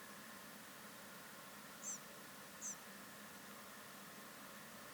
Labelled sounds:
European Pied Flycatcher (Ficedula hypoleuca)
- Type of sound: nocturnal flight call
- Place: Białystok, Białystok, podlaskie, Poland
- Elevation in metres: 150
- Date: 2020-04-17 00:30
- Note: 1,5kHz high pass filter. Correct ID thanks to Ireneusz Oleksik